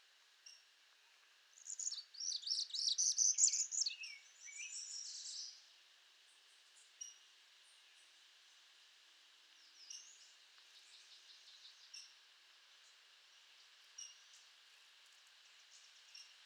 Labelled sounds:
Northern Parula (Setophaga americana)
- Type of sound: song